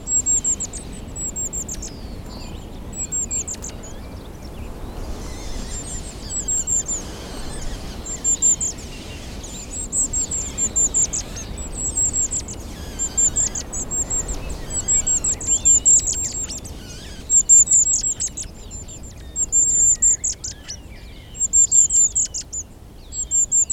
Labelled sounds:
Long-tailed Tit (Aegithalos caudatus)